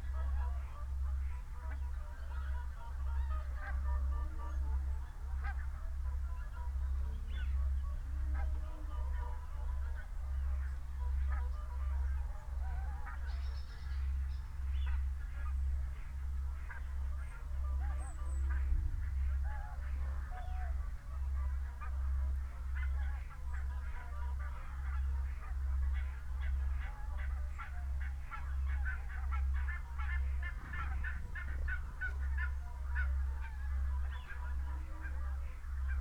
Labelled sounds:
Barnacle Goose (Branta leucopsis)